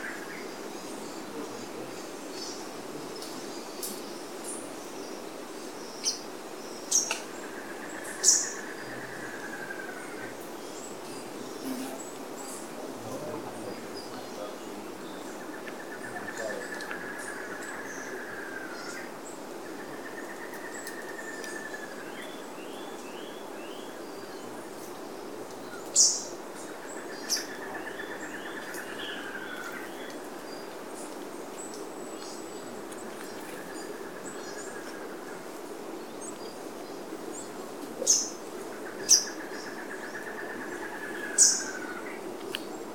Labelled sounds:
Chestnut-capped Warbler (Basileuterus delattrii)
- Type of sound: call